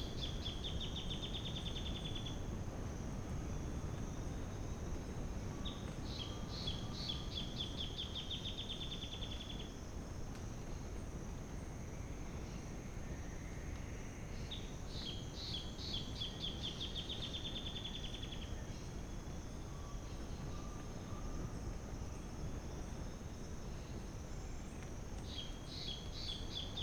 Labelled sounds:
Striated Antbird (Drymophila devillei)
- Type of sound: song